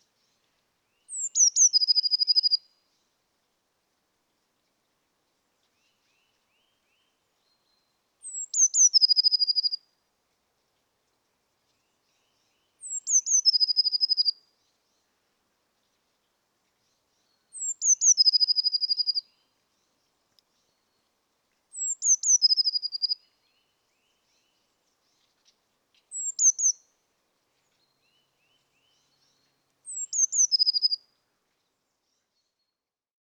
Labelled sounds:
Eurasian Blue Tit (Cyanistes caeruleus)
- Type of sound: song